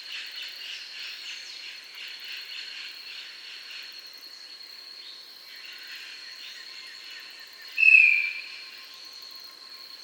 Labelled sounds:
Brown Tinamou (Crypturellus obsoletus)
- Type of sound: call